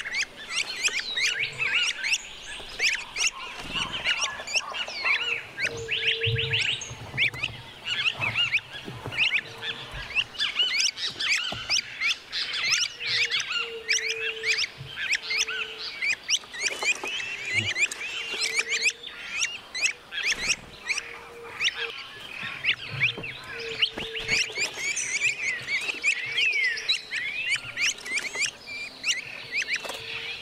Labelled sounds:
Nutting's Flycatcher (Myiarchus nuttingi)